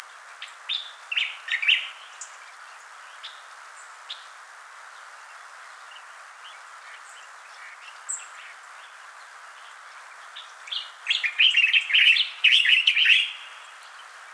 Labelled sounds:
Common Bulbul (Pycnonotus barbatus)
- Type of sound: song
- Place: Sidi Binzarne, Province de Chtouka Ait Baha, Souss Massa, Morocco
- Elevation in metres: 20
- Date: 2021-11-14 09:00